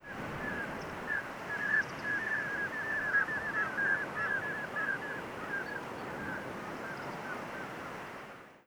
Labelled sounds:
Common Scoter (Melanitta nigra)
- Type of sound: flight call
- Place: Kalana, Hiiumaa vald, Hiiu maakond, Estonia
- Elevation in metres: 0
- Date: 2020-05-03 06:00
- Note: A migrants on a headland